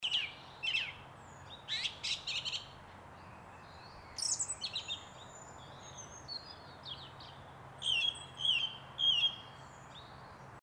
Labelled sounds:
Song Thrush (Turdus philomelos)
- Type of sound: song
- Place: Thorpe Park, o/s Thorpe Park (near Chertsey), Surrey, England, United Kingdom
- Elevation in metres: 20
- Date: 2015-02-15 09:30